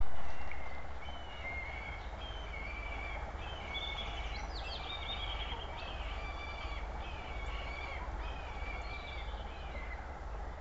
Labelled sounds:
Black Kite (Milvus migrans)
- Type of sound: song
- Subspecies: lineatus
- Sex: male
- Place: Cheboksary, gorod Cheboksary, Chuvashia, Russian Federation
- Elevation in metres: 80
- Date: 2013-05-04 17:00
- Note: Pair of birds copulated on a branch in the crown of oak on the shore the Volga River